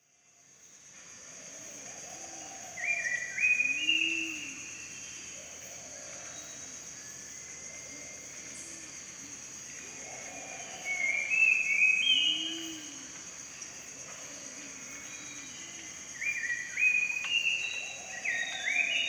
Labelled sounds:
Sulawesi Babbler (Pellorneum celebense)
- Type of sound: song
- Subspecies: celebense
- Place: Sulawesi: Tangkoko lowlands, Indonesia
- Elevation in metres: 30
- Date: 2018-05-04 06:30